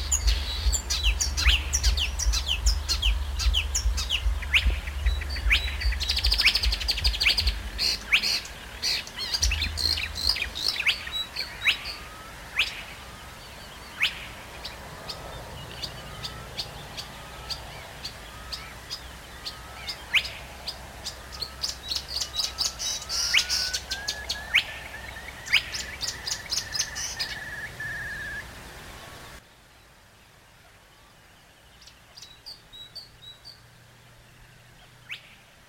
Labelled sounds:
Marsh Warbler (Acrocephalus palustris)
- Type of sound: song